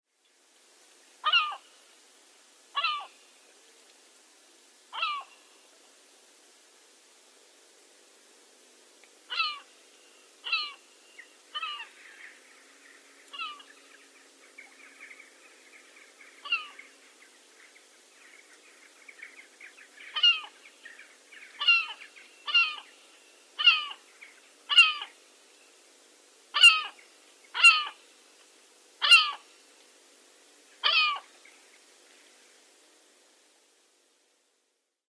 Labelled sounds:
European Herring Gull (Larus argentatus)
- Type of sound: call
- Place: Metsküla rand, Lääneranna vald, Lääne maakond, Estonia
- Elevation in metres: 0
- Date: 2017-12-26 09:11
- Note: Recorded from webcam Metsküla beach, Lääneranna vald, Lääne maakond, Estonia